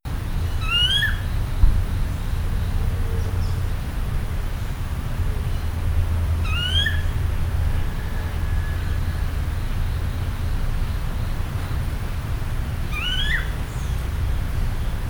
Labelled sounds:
Clay-colored Thrush (Turdus grayi)
- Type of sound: call
- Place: El Valle de Antón, Coclé Province, Panama
- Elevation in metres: 600
- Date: 2017-09-25 10:49